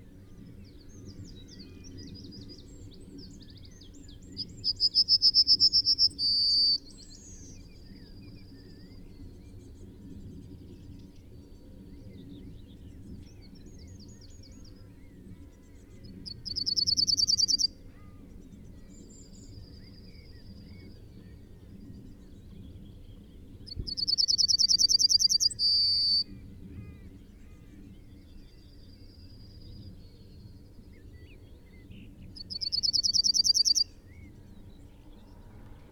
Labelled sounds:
Yellowhammer (Emberiza citrinella)
- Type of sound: song